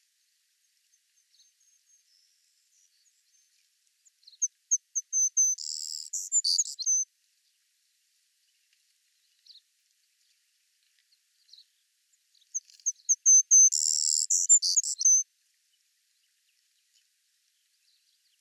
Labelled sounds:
Savannah Sparrow (Passerculus sandwichensis)
- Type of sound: song